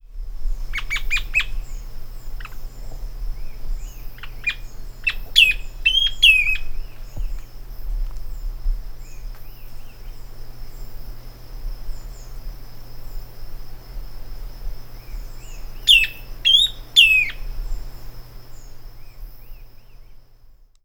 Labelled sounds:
Greenish Schiffornis (Schiffornis virescens)
- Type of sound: alarm call, song
- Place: Praia Grande, Praia Grande, Santa Catarina, Brazil
- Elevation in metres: 550
- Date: 2016-03-06 08:17